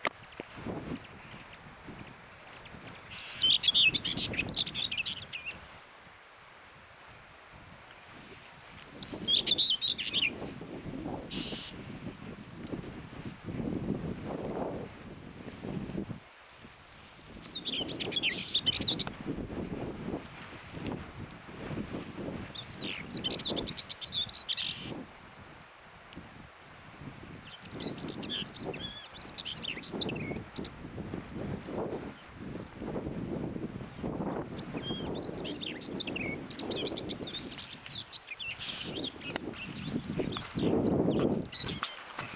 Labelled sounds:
Common Whitethroat (Curruca communis)
- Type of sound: song
- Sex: male
- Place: Holme-next-the-Sea, Norfolk, England, United Kingdom
- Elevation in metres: 0
- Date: 2020-05-16 11:50
- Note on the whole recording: Comments: None. Recording modifications: HPF 1000 Hz, 6 dB; normalised peak amplitude to -3.0 dB. Modified using Audacity. Recorded using Olympus LS-P1. Habitat (inc. vegetation and level): Shrubbery on dunes by the coast. Behaviour: Bird singing perched on a shrub. Sex (with ID cues): Male, clear grey head. Weather and other conditions: Cloudy and windy morning. Comments on other birds: Common linnet at the beginning of the recording